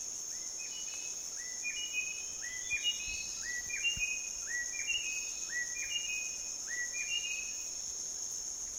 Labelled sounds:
Stripe-breasted Wren (Cantorchilus thoracicus)
- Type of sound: song
- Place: TCU Research Station, Costa Rica
- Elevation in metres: 800
- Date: 2011-05-22 06:15